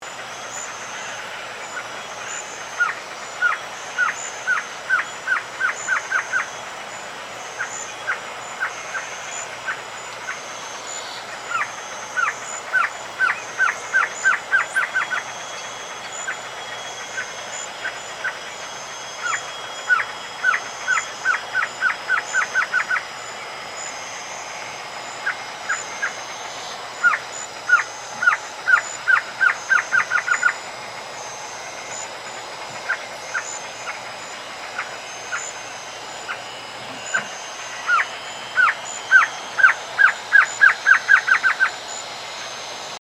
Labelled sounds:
Glossy Antshrike (Sakesphorus luctuosus)
- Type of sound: call, song
- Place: Cristalino Jungle Lodge, Alta Floresta, Mato Grosso, Brazil
- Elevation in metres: 260
- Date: 2018-08-30 17:00